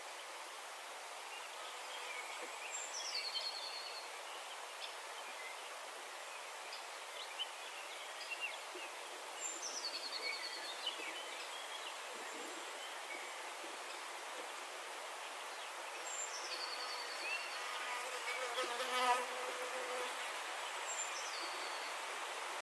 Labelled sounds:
Eurasian Blue Tit (Cyanistes caeruleus)
- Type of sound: song